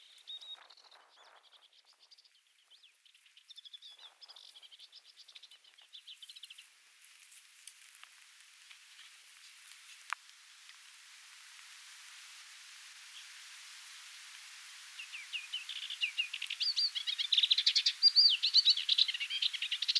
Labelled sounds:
Sykes's Warbler (Iduna rama)
- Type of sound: song